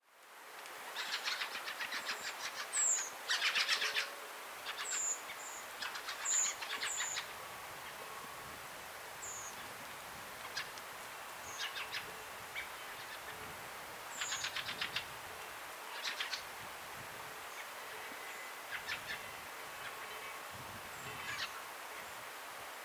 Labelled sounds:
Fieldfare (Turdus pilaris)
- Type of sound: call
- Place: Villablino (near Cabrillanes), León, Castilla y León, Spain
- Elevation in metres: 1300
- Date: 2022-11-27 11:00